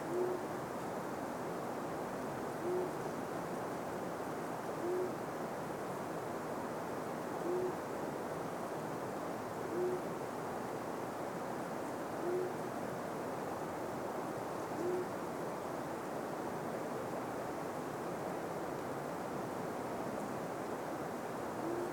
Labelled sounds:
Long-eared Owl (Asio otus)
- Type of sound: song